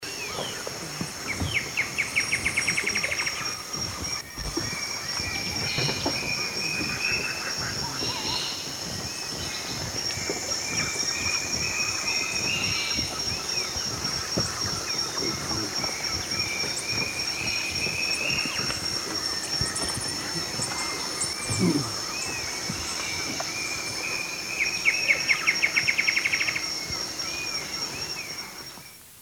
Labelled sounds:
Dugand's Antwren (Herpsilochmus dugandi)
- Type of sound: song
- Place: Sucumbíos: 'Sacha Lodge', n bank Río Napo, Ecuador
- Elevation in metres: 230
- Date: 1996-01-29